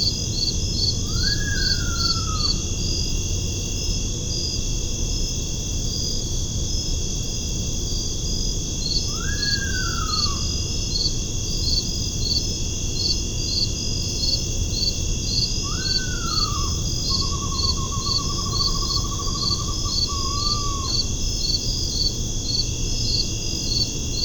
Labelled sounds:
Eastern Screech Owl (Megascops asio)
- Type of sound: song
- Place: Elkins Park, PA, United States
- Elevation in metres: 60
- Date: 2023-09-06 03:30